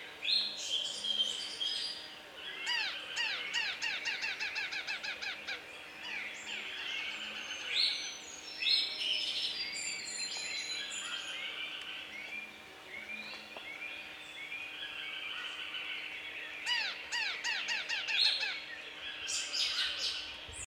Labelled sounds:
Grey-hooded Flycatcher (Mionectes rufiventris)
- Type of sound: song